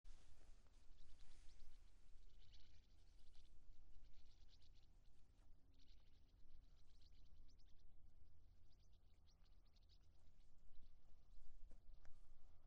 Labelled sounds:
Grey-hooded Parakeet (Psilopsiagon aymara)
- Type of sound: flight call
- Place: W of Comarapa, Santa Cruz dept., Bolivia
- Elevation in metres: 2200
- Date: 2016-09-09 09:00